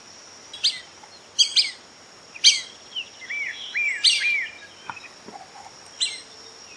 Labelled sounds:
Black-bellied Whistling Duck (Dendrocygna autumnalis)
- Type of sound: call
- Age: adult
- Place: Firminópolis, Goiás, Brazil
- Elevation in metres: 600
- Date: 2022-03-18 7:21